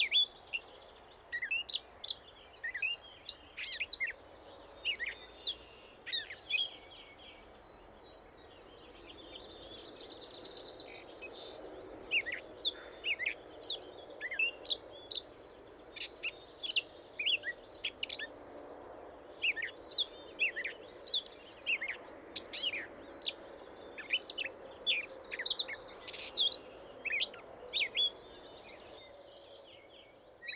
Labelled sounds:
Grey Catbird (Dumetella carolinensis)
- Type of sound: song